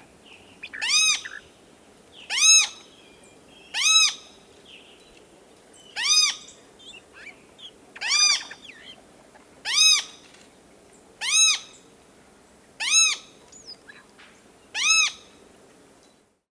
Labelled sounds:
Great Kiskadee (Pitangus sulphuratus)
- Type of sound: call